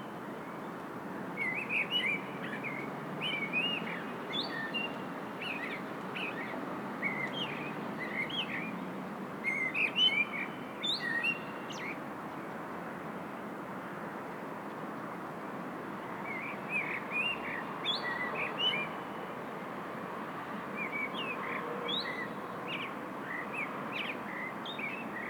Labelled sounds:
Common Blackbird (Turdus merula)